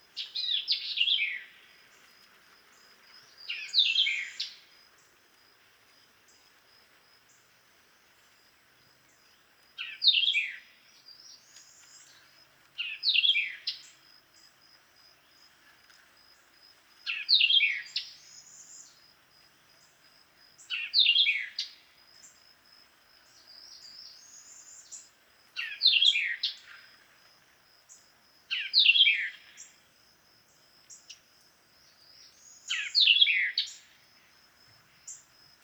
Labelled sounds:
White-eyed Vireo (Vireo griseus)
- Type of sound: song